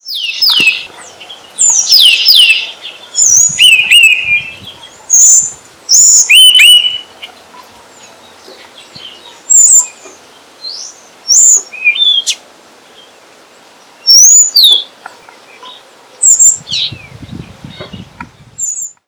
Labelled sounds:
Southern Black Flycatcher (Melaenornis pammelaina)
- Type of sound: call
- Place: Heidelberg (near Still Bay), South Cape DC, Western Cape, South Africa
- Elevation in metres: 20
- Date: 2019-03-21 16:00
- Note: Not often recorded in the area. Calling from tall tree in suburbia